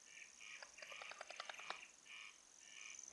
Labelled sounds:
Short-eared Owl (Asio flammeus)
- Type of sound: flight call, wing-clapping
- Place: Lawki Swamp, Biebrza NP, Gm. Trzcianne, moniecki, podlaskie, Poland
- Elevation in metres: 100
- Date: 2020-05-23 0:45